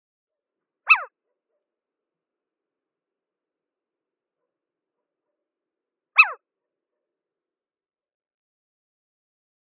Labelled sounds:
Little Owl (Athene noctua)
- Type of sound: alarm call, wings
- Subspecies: noctua
- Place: Gmina Łęczyca (near Łęczyca), łęczycki, województwo łódzkie, Poland
- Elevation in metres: 100
- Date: 2020-07-06 22:00